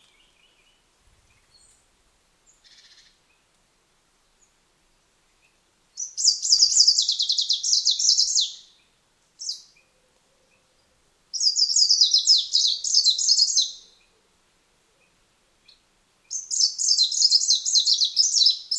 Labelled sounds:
Greenish Warbler (Phylloscopus trochiloides)
- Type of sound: song